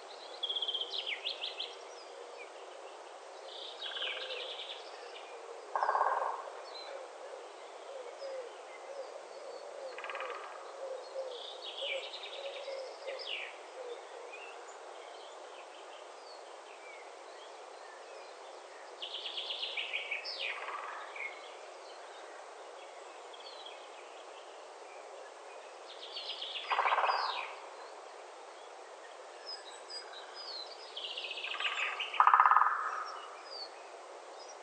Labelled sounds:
Great Spotted Woodpecker (Dendrocopos major)